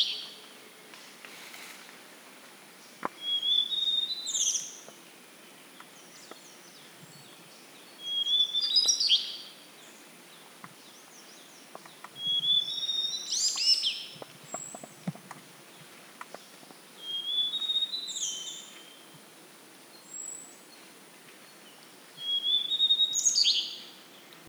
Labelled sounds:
Large Niltava (Niltava grandis)
- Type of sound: song